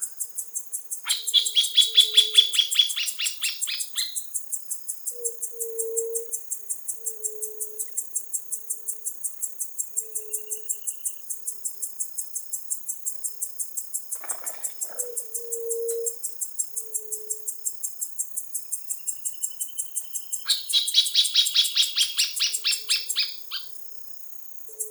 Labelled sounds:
Planalto Woodcreeper (Dendrocolaptes platyrostris)
- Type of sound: call